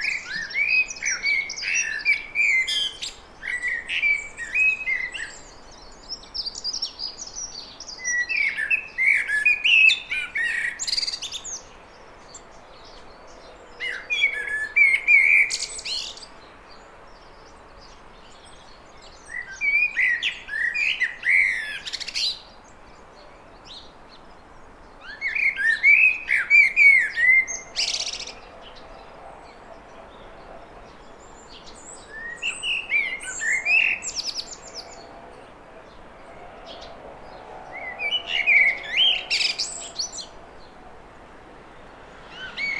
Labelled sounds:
Common Blackbird (Turdus merula)
- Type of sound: song